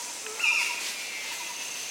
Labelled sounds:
Greater Yellownape (Chrysophlegma flavinucha)
- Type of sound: call
- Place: Sakaerat, Nakhon Ratchasima, Thailand
- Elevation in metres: 450
- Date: 2014-03-10 17:30
- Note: One in distance along road above park HQ at 450m